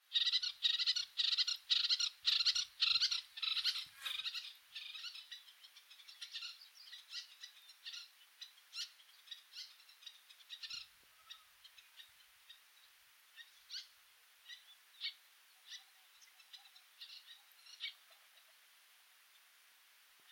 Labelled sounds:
Little Tern (Sternula albifrons)
- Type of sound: call
- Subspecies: guineae
- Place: Gandiolais, Saint-Louis, Senegal
- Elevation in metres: 10
- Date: 2016-04-01 09:00
- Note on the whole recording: Two adults flying over, loudly calling and chasing each other: courtship calls? Presumably resident ssp. guineae